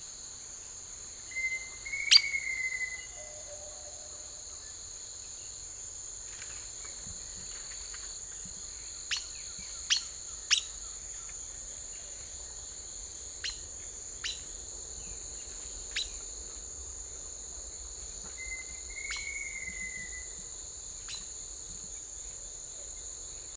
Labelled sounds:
Black-tailed Leaftosser (Sclerurus caudacutus)
- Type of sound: call